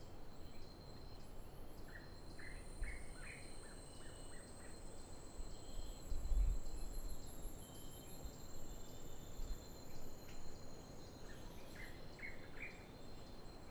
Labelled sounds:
Black-throated Brilliant (Heliodoxa schreibersii)
- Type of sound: song
- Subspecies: schreibersii
- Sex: male
- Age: adult
- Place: Wayra reserve (near La Merced de Jondachi), Cantón Archidona, Napo, Ecuador
- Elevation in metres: 1300
- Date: 2023-11-21 06:30
- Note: A single song bout near dawn of a male close to a feeder station